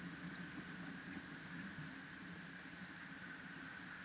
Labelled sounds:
Common Kingfisher (Alcedo atthis)
- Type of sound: call
- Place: Suedsee, Laupheim, Biberach, Tübingen, Baden-Württemberg, Germany
- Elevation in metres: 500
- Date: 2023-09-29 19:06